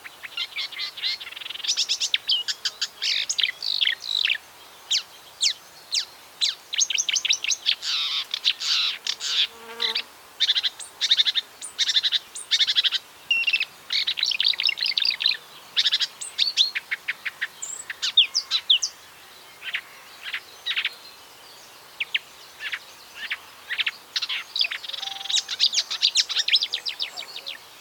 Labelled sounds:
Marsh Warbler (Acrocephalus palustris)
- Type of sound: song